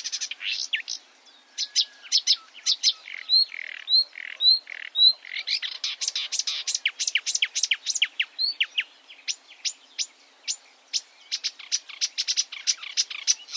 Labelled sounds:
Marsh Warbler (Acrocephalus palustris)
- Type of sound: song